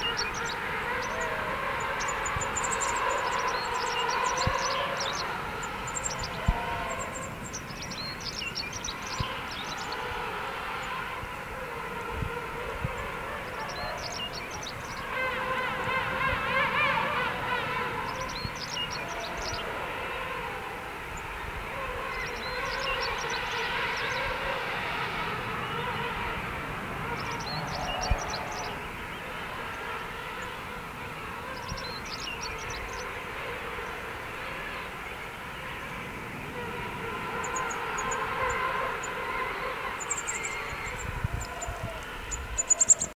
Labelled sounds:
South Georgia Pipit (Anthus antarcticus)